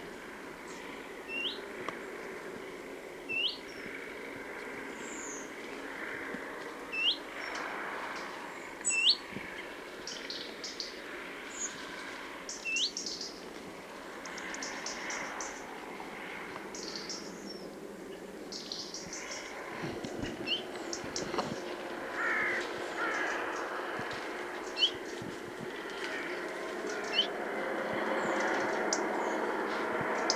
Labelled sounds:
Willow Warbler (Phylloscopus trochilus)
- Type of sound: call